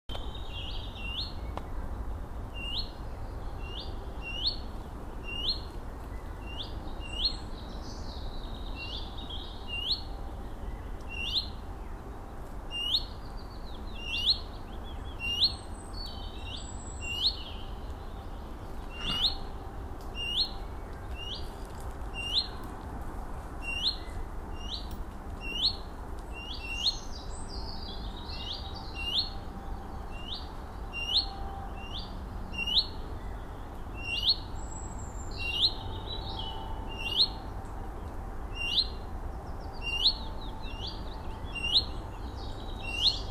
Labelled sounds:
Willow Warbler (Phylloscopus trochilus)
- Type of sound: call
- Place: Oder-Spree (near Spreenhagen), Brandenburg, Germany
- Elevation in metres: 40
- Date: 2013-06-30 05:45